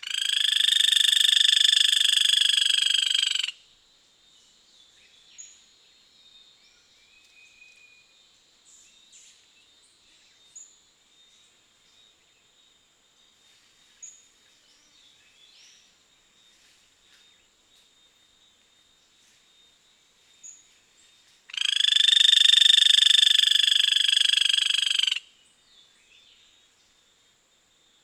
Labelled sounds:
Grey-crowned Woodpecker (Colaptes auricularis)
- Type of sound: call